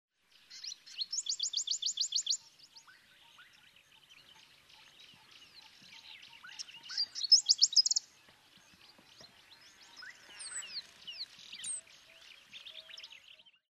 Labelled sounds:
White-bellied Sunbird (Cinnyris talatala)
- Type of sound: flight call, song
- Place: Mkhuze Game Reserve, Kwazulu-Natal, South Africa
- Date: 2014-11-03 10:00
- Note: Song and flight call